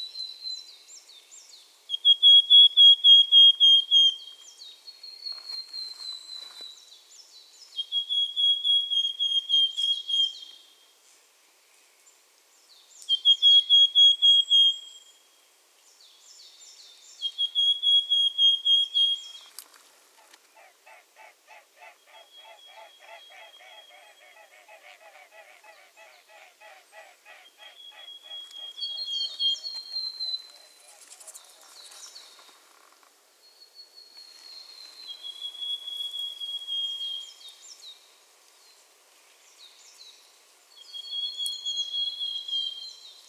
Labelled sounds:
Willow Tit (Poecile montanus)